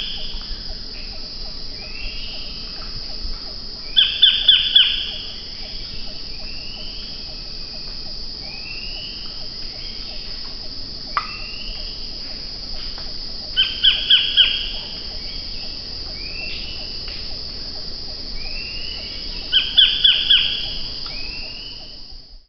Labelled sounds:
Collared Kingfisher (Todiramphus chloris)
- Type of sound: call